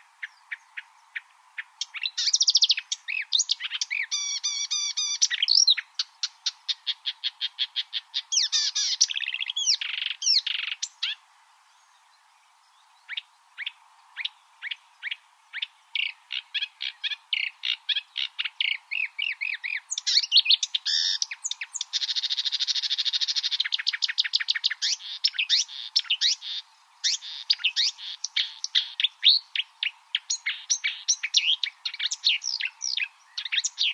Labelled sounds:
Marsh Warbler (Acrocephalus palustris)
- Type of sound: song